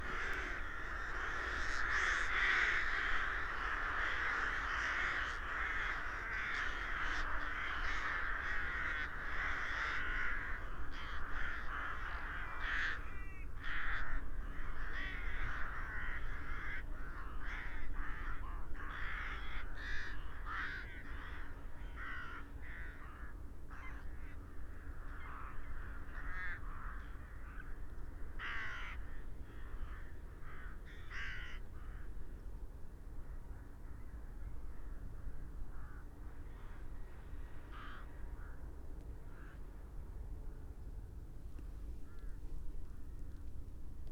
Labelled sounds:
Rook (Corvus frugilegus)
- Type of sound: call, flight call
- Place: Ryedale District (near Helperthorpe), North Yorkshire, England, United Kingdom
- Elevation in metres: 110
- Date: 2016-02-04 08:34
- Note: Rook flock calls ... not filtered ... parabolic ... background noise